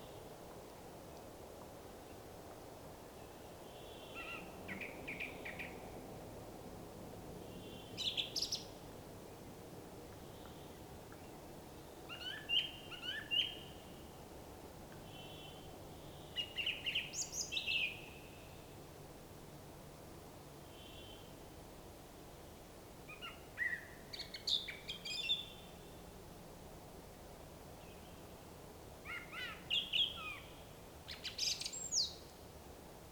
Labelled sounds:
Song Thrush (Turdus philomelos)
- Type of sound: song